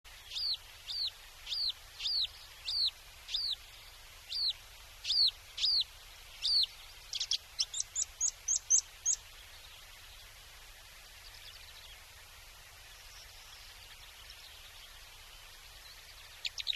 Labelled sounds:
Mediterranean Short-toed Lark (Alaudala rufescens)
- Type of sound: song
- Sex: male
- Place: el planerón, belchite, zaragoza, aragón, Spain
- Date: 2017-04-24
- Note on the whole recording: Canto con imitaciones de bisbita común (Anthus Pratensis), calandria (Melanocorypha Calandra), terrera común (calandrella brachydactyla), cogujada común (Galerida Cristata) y curruca rabilarga. Grabado en zona de estepa árida con matorral ralo